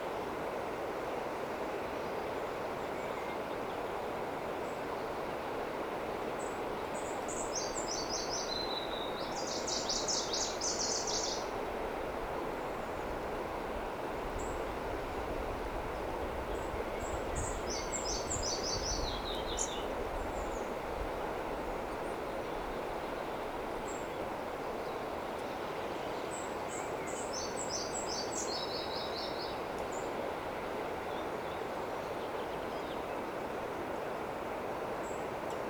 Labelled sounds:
Red-breasted Flycatcher (Ficedula parva)
- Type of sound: song